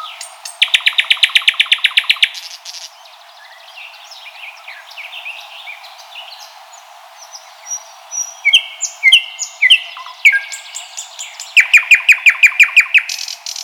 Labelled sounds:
Thrush Nightingale (Luscinia luscinia)
- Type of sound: song